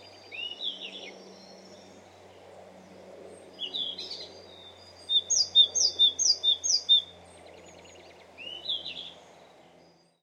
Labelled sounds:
Japanese Tit (Parus minor)
- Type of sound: song